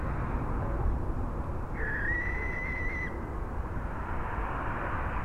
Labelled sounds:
Western Barn Owl (Tyto alba)
- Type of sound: call
- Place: Fléron, Liège, Wallonie, Belgium
- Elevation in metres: 200
- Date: 2022-04-10 22:46